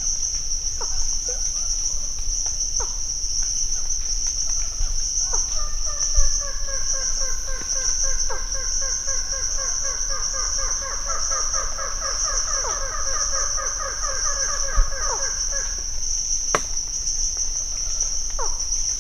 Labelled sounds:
Cryptic Forest Falcon (Micrastur mintoni)